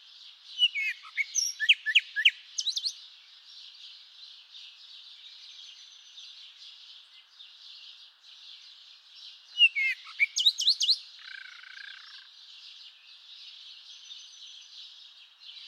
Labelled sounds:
Blue Mockingbird (Melanotis caerulescens)
- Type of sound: song